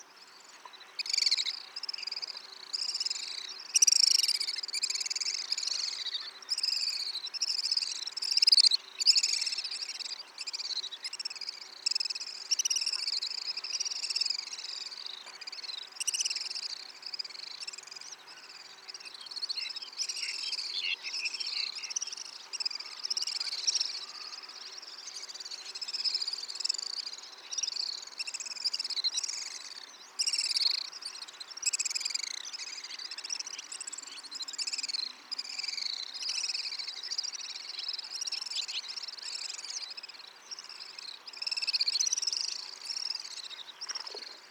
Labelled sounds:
House Swift (Apus nipalensis)
- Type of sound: call
- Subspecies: nipalensis
- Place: Fish ponds near Mai Po Village, Yuen Long District, New Territories, China
- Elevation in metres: 5
- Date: 2012-02-11 17:00
- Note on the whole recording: About 100 birds foraging over commercial fish ponds. Normalised, 12dB HP filter at 1500Hz